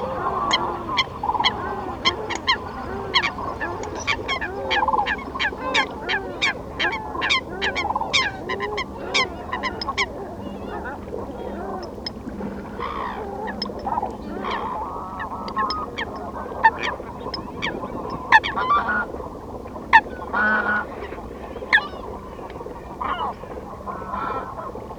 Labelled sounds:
Yellow-legged Gull (Larus michahellis)